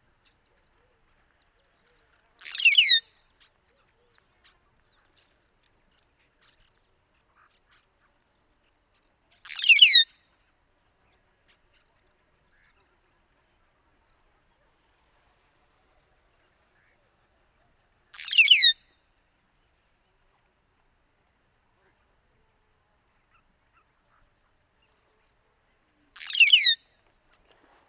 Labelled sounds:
White-headed Buffalo Weaver (Dinemellia dinemelli)